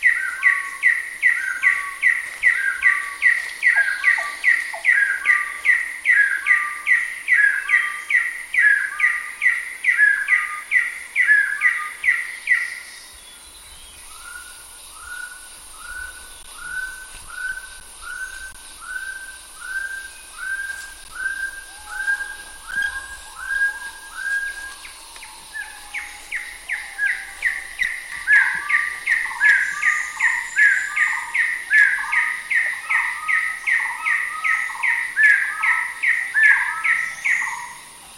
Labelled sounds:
Malayan Partridge (Arborophila campbelli)